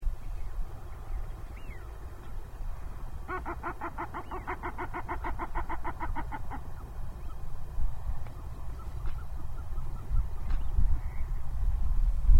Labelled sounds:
Common Shelduck (Tadorna tadorna)
- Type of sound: call
- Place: Cuckmere Valley south of A259, United Kingdom
- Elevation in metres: 3
- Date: 2012-02-07 10:15